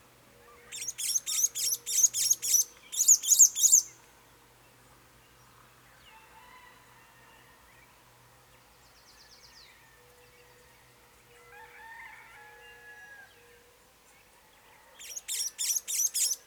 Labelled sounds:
Lesser Antillean Bullfinch (Loxigilla noctis)
- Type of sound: song